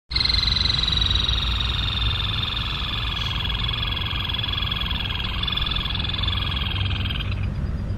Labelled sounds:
Rufous-sided Crake (Laterallus melanophaius)
- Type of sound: song
- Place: Laguna del Diario, Maldonado, Uruguay
- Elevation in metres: 10
- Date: 2014-12-11 16:30